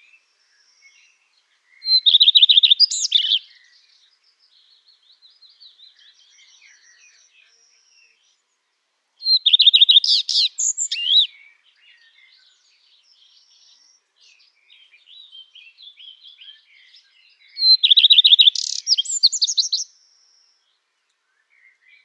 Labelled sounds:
Common Redstart (Phoenicurus phoenicurus)
- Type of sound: song